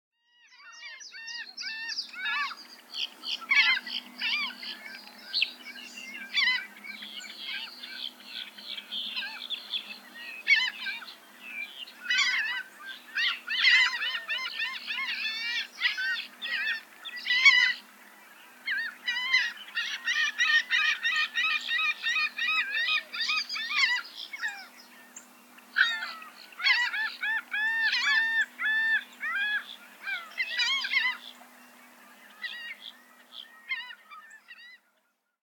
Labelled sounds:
Laughing Gull (Leucophaeus atricilla)
- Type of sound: call
- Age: adult
- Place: Skidaway Island, Chatham County, GA USA, United States
- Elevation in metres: 0
- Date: 2021-02-26 07:30
- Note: Laughing Gulls taking to the air early morning from their apparent roost on a tidal river